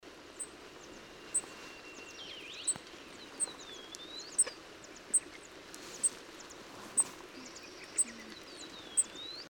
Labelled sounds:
Dark-sided Flycatcher (Muscicapa sibirica)
- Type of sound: call
- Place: Longcanggou, Yingjing, Sichuan, China
- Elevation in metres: 1800
- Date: 2014-06-08 08:00